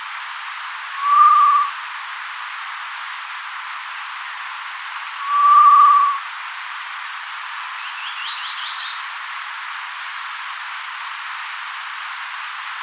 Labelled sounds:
Grey Tinamou (Tinamus tao)
- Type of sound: call
- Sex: female
- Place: Copalinga Lodge (Zamora - Zamora Chinchipe), Ecuador
- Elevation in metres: 950
- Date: 2015-01-01 17:00
- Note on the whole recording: same bird as XC209066